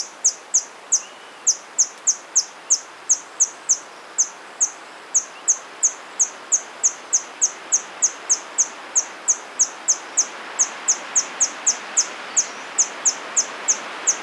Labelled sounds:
Rufous-tailed Hummingbird (Amazilia tzacatl)
- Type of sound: call